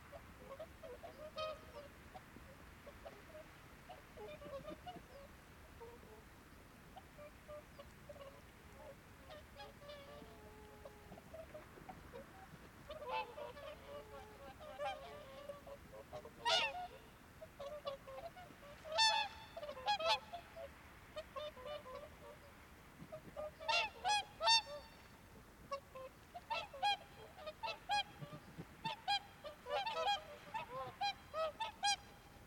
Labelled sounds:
Whooper Swan (Cygnus cygnus)
- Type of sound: call